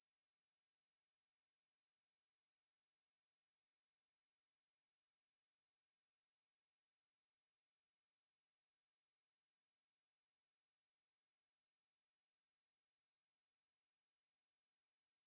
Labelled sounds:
Rusty-crowned Ground Sparrow (Melozone kieneri)
- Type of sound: call
- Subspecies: rubricata
- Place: Tres de Mayo, Emiliano Zapata, Morelos, Mexico
- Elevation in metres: 1500
- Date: 2020-09-20 07:30